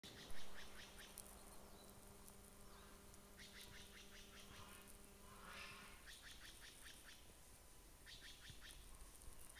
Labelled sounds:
Red-billed Blue Magpie (Urocissa erythroryncha)
- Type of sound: call
- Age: adult
- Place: Shangrao, Jiangxi, China
- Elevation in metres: 150
- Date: 2023-01-01 15:16